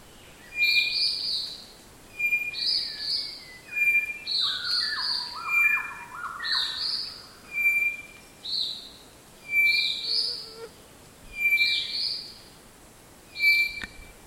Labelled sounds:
Maroon-breasted Philentoma (Philentoma velata)
- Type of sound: song
- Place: Lower Kinabatangan River, Sabah, Borneo, Malaysia
- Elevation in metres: 10
- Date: 2015-08-16 12:30